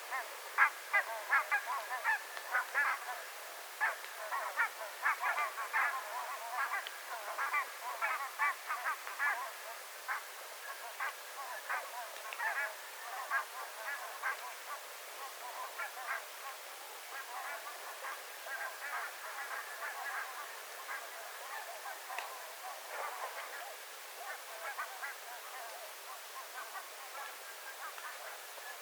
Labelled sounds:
Barnacle Goose (Branta leucopsis)
- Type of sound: flight call